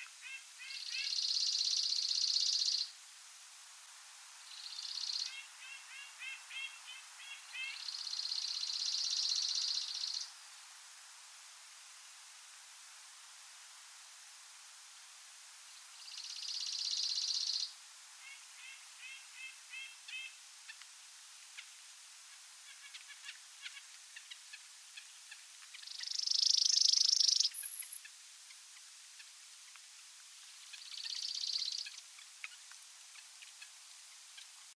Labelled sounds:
Chipping Sparrow (Spizella passerina)
- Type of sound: song